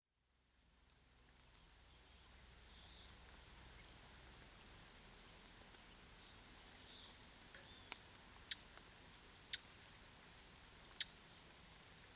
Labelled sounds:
Lesser Whitethroat (Curruca curruca)
- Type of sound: call
- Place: Robertsfors Ö, Robertsfors Municipality, Västerbottens län, Sweden
- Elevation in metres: 0
- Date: 2023-09-02 07:30